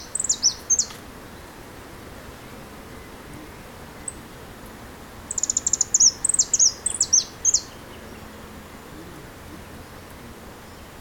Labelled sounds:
Saffron Finch (Sicalis flaveola)
- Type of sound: song